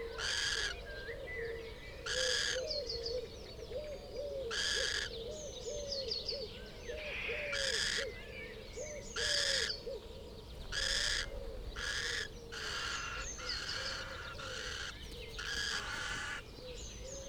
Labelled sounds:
Little Owl (Athene noctua)
- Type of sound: call